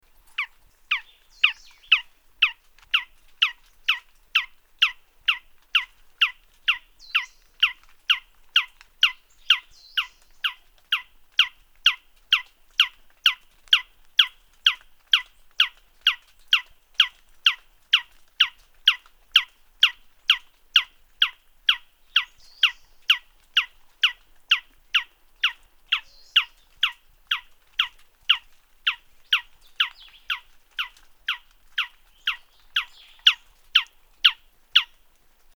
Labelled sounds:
Ampay Tapaculo (Scytalopus whitneyi)
- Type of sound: song
- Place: Bosque Ampay, Apurimac, Peru
- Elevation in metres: 3500
- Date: 2011-03-26 10:50